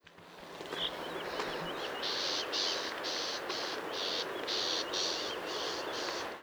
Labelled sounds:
Red-backed Shrike (Lanius collurio)
- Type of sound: alarm call, call
- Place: Kõrgessaare Parish, Hiiumaa, Estonia
- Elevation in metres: 20
- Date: 2022-06-03 06:30